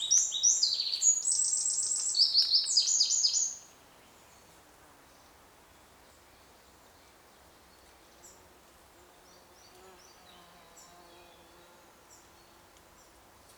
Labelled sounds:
Eurasian Wren (Troglodytes troglodytes)
- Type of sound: song